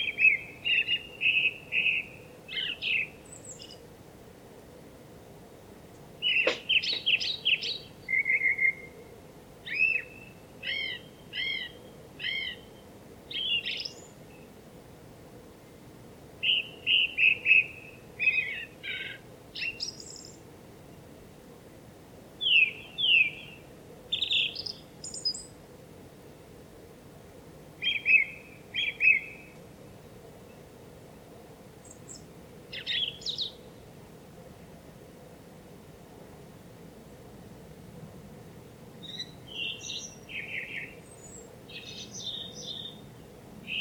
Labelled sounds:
Song Thrush (Turdus philomelos)
- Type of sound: song